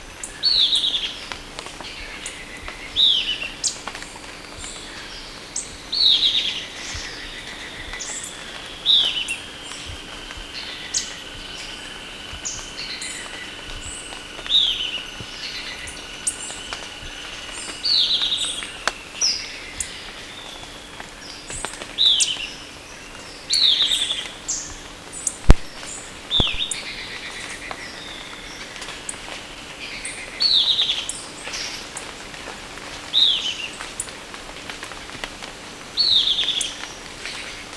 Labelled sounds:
Euler's Flycatcher (Lathrotriccus euleri)
- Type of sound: call
- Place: Noel Kempff Mercado National Park, Huanchaca Dos, Bolivia
- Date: 2002-11-11 06:40
- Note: Perch height 4 m. Distance to mike: 7 m. long series of call/songs. Habitat: Evergreen lowland forest, Gallery forest. Ref: NKM07A42